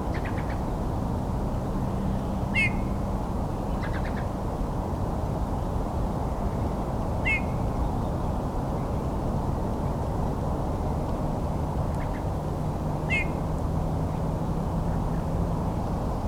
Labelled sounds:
Eurasian Bullfinch (Pyrrhula pyrrhula)